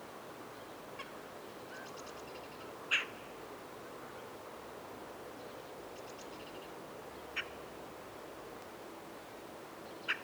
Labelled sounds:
Western Jackdaw (Coloeus monedula)
- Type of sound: call